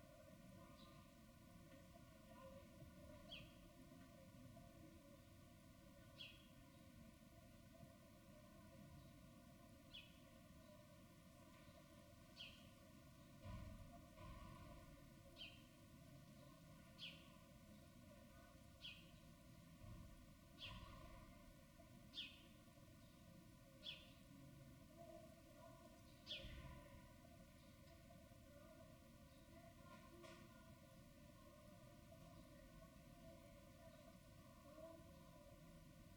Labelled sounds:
House Sparrow (Passer domesticus)